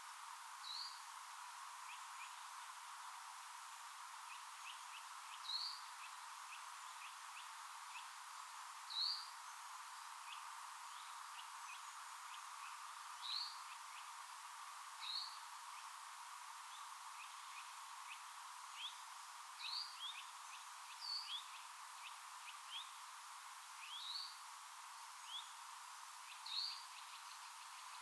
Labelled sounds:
Coal Tit (Periparus ater)
- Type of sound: alarm call